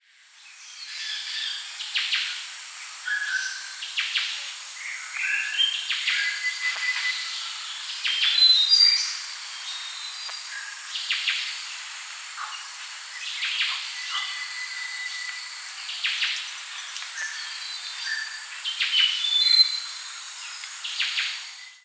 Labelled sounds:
Maroon-breasted Philentoma (Philentoma velata)
- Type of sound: call
- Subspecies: velata
- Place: Bentong, Bentong, Pahang, Malaysia
- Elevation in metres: 900
- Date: 2019-06-27 08:00